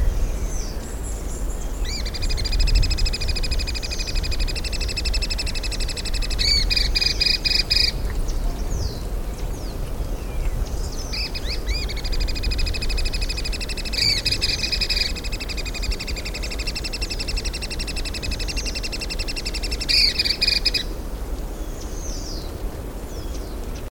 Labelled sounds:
Cliff Flycatcher (Hirundinea ferruginea)
- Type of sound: call